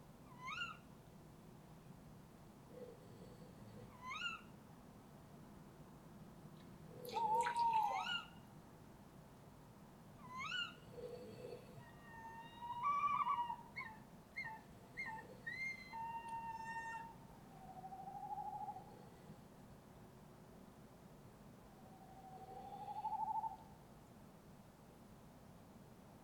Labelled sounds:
Tawny Owl (Strix aluco)